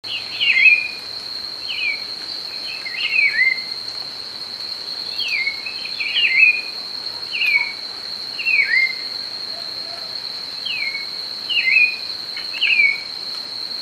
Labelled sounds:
Buff-throated Saltator (Saltator maximus)
- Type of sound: song
- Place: Nerópolis, Goiás-Fundação Paulo de Tarso, Brazil
- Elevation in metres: 850
- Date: 2018-01-11 06:40